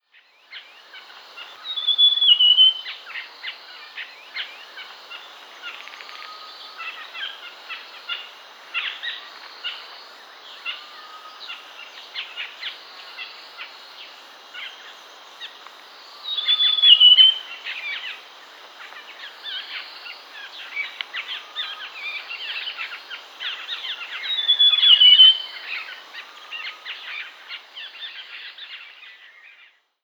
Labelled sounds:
Rufous Sibia (Heterophasia capistrata)
- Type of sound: song
- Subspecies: nigriceps
- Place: Kalsee Eco-Lodge, Annapurna, Pokhara, Nepal
- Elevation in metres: 1900
- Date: 2023-10-29 08:45